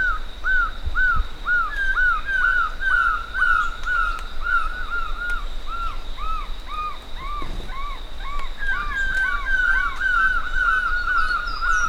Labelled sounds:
Black-throated Trogon (Trogon rufus)
- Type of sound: song